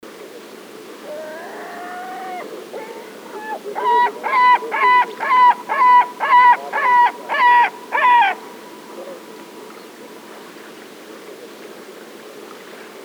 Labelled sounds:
Great Black-backed Gull (Larus marinus)
- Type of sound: call
- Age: adult
- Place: Gdańsk, Gdańsk, Pomeranian Voivodeship, Poland
- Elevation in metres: 0
- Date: 2013-09-05 13:19
- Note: bird floating on the water by the fisherman on the boot - exited because take on board the nets, waiting for fishes